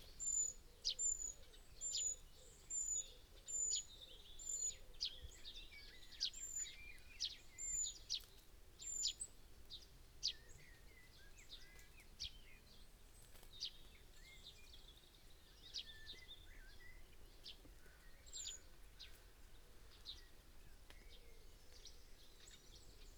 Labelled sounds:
Eurasian Treecreeper (Certhia familiaris)
- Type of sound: call